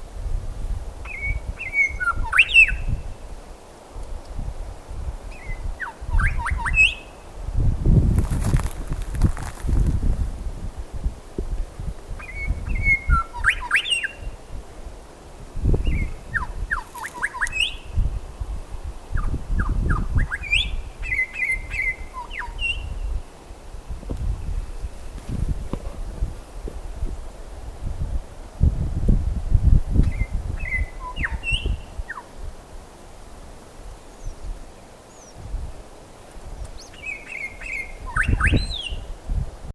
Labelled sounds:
Grey Shrikethrush (Colluricincla harmonica)
- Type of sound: song